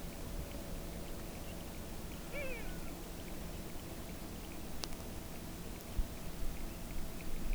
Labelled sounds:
Short-eared Owl (Asio flammeus)
- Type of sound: song
- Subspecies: bogotensis
- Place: Calacali, 1.5Km desde la "Y a Moraspungo, Hacienda grande Amarilla, Ecuador
- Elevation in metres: 3000
- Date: 2022-12-15 05:41